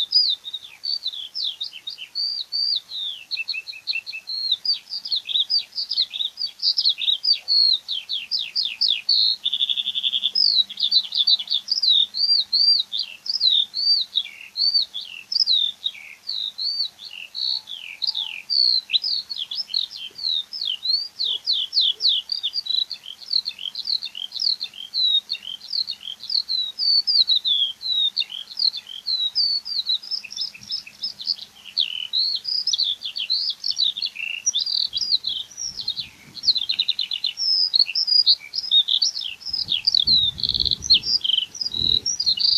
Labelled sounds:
Eurasian Skylark (Alauda arvensis)
- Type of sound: song